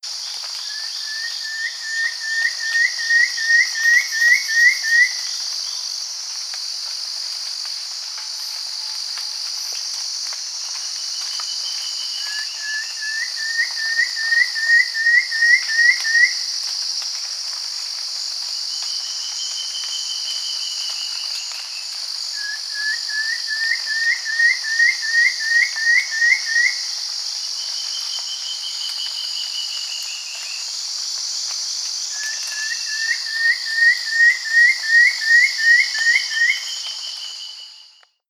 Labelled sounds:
Fulvous Antshrike (Frederickena fulva)
- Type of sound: song
- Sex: male
- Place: Sani Lodge, Sucumbíos, Ecuador
- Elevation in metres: 240
- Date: 2019-05-26 07:30